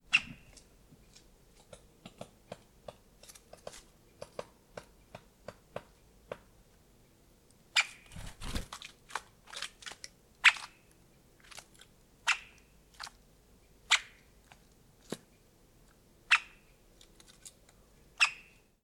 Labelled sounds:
Eurasian Three-toed Woodpecker (Picoides tridactylus)
- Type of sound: call
- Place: Stor-Bränntjärnmyran, Vindeln Municipality, Västerbottens län, Sweden
- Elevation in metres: 220
- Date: 2020-11-11 12:00
- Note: Old-growth forest, dominated by Norway spruce